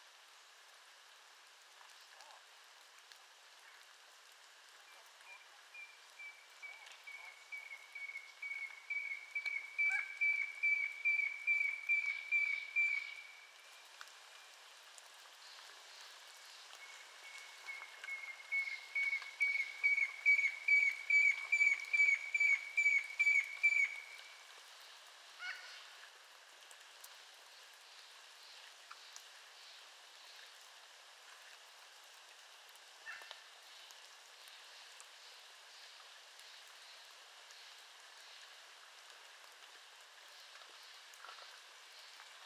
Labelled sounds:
Eared Quetzal (Euptilotis neoxenus)
- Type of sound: song